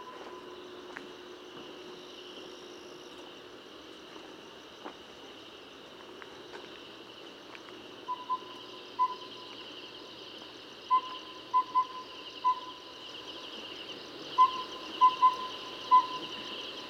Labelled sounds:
Collared Owlet (Taenioptynx brodiei)
- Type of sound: song